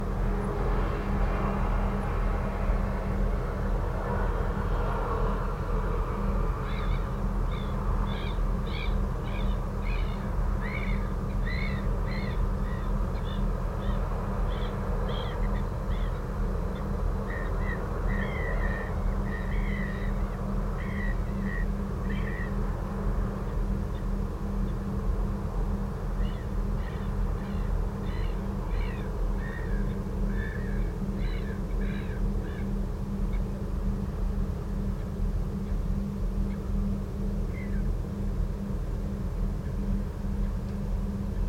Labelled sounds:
Black-headed Gull (Chroicocephalus ridibundus)
- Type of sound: nocturnal flight call
- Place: Devesa de L'Albufera, Valencia, Spain
- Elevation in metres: 0
- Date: 2024-03-24 02:00